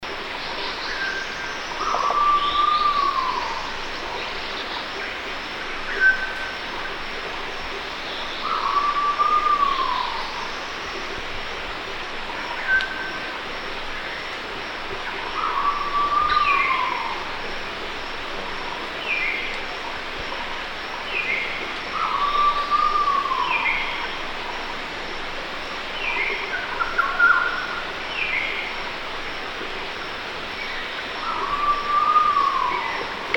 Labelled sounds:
Pheasant Pigeon (Otidiphaps nobilis)
- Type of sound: song
- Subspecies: cervicalis
- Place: below Varirata National Park, National Capital District, Papua New Guinea
- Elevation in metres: 750
- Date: 2015-07-20 12:52